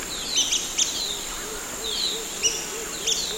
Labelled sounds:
Scaly-breasted Honeyeater (Lichmera squamata)
- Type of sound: call
- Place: Yamdena, West Maluku Tenggara, Maluku, Indonesia
- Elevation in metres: 90
- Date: 2014-10-20 08:30